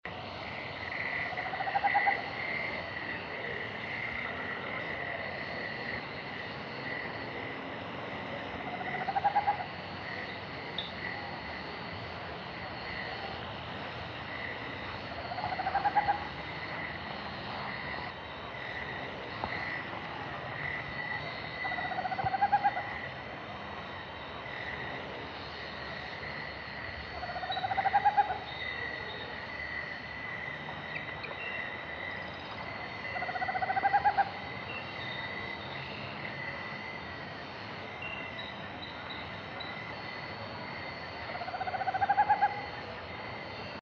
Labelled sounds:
Tropical Screech Owl (Megascops choliba)
- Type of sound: song
- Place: CEPLAC Una, Una, Bahia, Brazil
- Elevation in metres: 80
- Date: 2008-06-22 18:30
- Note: DCB 622-2